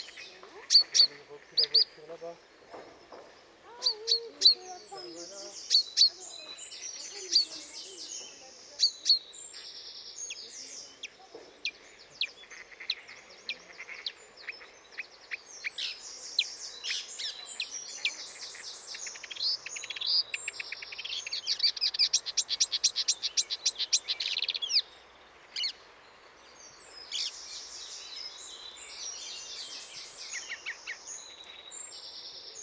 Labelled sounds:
Marsh Warbler (Acrocephalus palustris)
- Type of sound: song